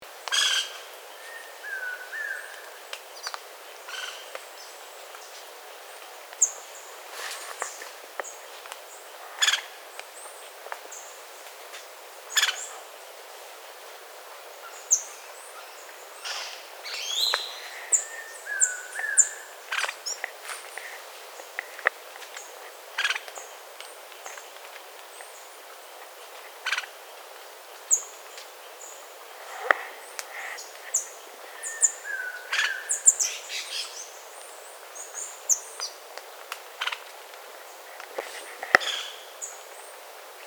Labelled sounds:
Crimson-mantled Woodpecker (Colaptes rivolii)
- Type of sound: call, tapping
- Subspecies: brevirostris
- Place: Reserva Tapichalaca, Valladolid, Zamora-Chinchipe, Ecuador
- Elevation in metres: 2200
- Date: 2007-12-28 15:30